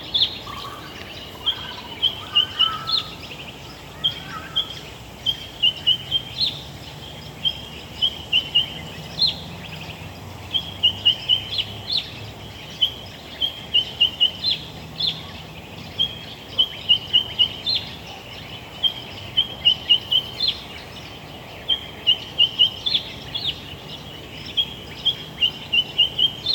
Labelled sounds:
White-throated Honeyeater (Melithreptus albogularis)
- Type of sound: dawn song